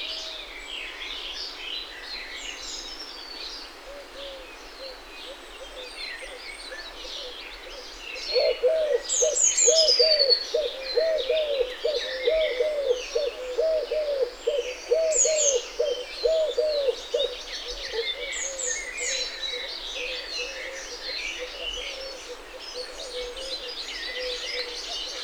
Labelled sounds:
Eurasian Collared Dove (Streptopelia decaocto)
- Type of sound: song